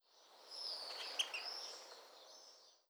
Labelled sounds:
Pallid Swift (Apus pallidus)
- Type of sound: flight call, Short flight call
- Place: Ribeira de Pena e Santo Aleixo de Além-Tâmega (near Ribeira de Pena), Ribeira de Pena, Vila Real, Portugal
- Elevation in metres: 460
- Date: 2023-07-18 6:20